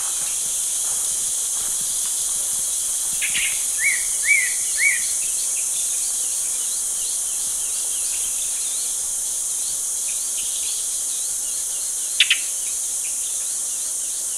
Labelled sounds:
Long-billed Bernieria (Bernieria madagascariensis)
- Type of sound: song